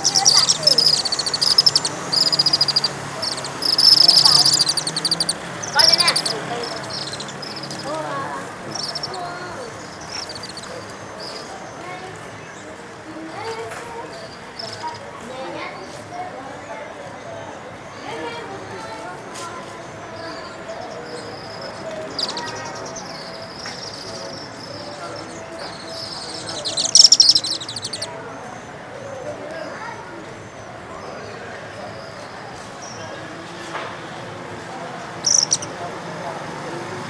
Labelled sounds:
African Palm Swift (Cypsiurus parvus)
- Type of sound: flight call